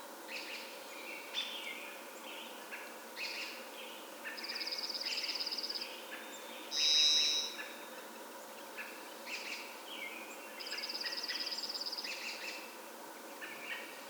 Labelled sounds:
Varied Thrush (Ixoreus naevius)
- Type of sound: song